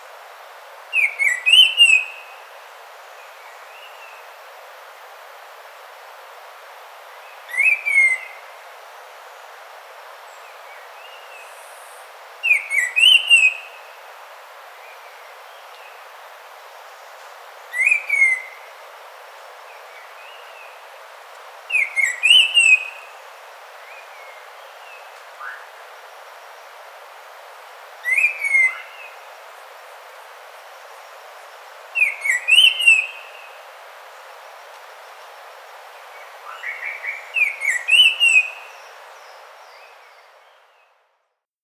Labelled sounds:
Slate-colored Grosbeak (Saltator grossus)
- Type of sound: song
- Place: Distrito Metropolitano de Quito, Pichincha, Ecuador
- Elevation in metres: 750
- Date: 2017-09-26 10:00